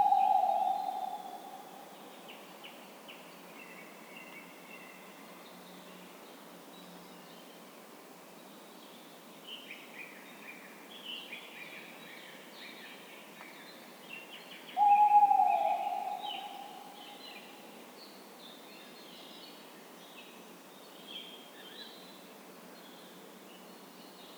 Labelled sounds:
Tawny Owl (Strix aluco)
- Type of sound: song